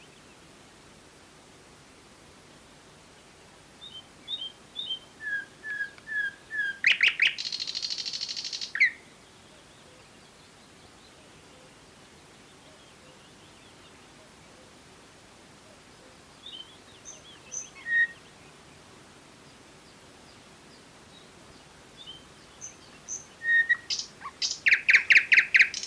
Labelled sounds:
Thrush Nightingale (Luscinia luscinia)
- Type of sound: song